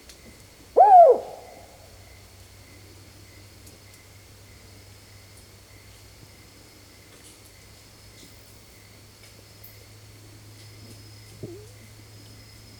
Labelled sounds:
Black-banded Owl (Strix huhula)